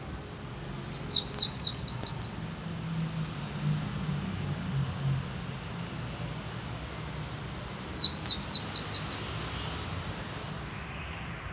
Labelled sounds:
Bananaquit (Coereba flaveola)
- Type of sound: song